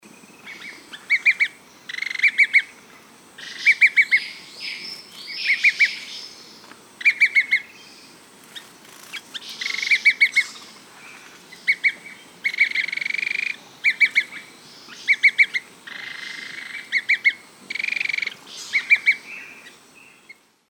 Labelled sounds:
Rufous-margined Antwren (Herpsilochmus rufimarginatus)
- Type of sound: call
- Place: Boa Nova, BA - wet forest, Brazil
- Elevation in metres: 825
- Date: 2001-11-08 09:22
- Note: Humid forest. Pair moving through midstorey. This is Call A in our DVD-ROM 'Birds of Brazil'